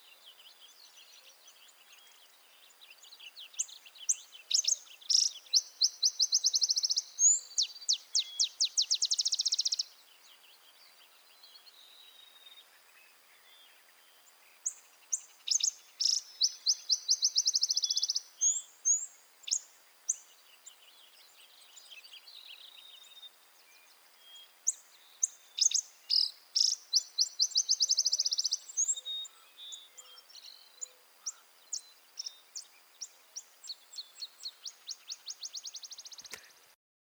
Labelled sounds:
Botteri's Sparrow (Peucaea botterii)
- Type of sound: song